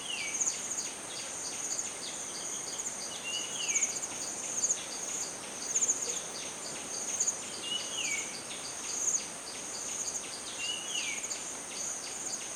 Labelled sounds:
Puff-throated Babbler (Pellorneum ruficeps)
- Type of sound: call